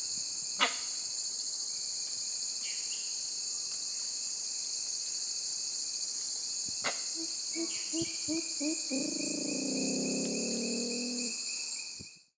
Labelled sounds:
Pale-winged Trumpeter (Psophia leucoptera)
- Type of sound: song